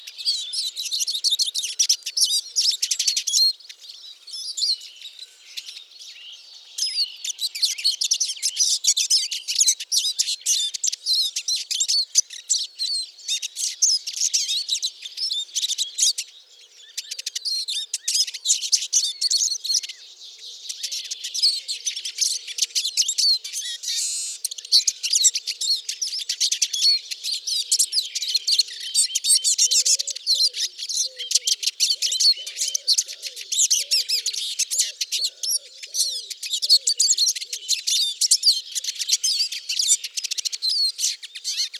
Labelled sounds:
Eurasian Siskin (Spinus spinus)
- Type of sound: song
- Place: Włodawa (near Wlodawa), włodawski, lubelskie, Poland
- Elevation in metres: 160
- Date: 2019-03-23 07:00